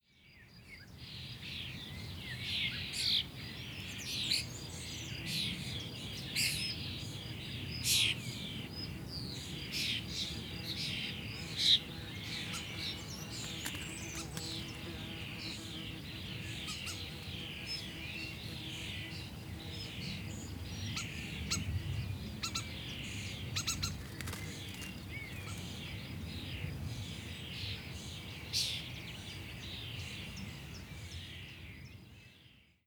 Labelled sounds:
Common Starling (Sturnus vulgaris)
- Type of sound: call
- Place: Naturpark Stromberg-Heuchelberg, Baden-Württemberg, Germany
- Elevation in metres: 280
- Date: 2017-05-22 13:30